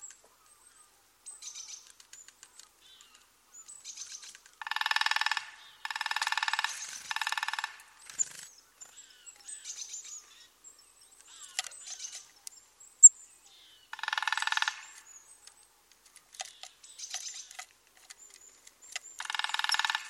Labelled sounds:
Lesser Spotted Woodpecker (Dryobates minor)
- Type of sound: drumming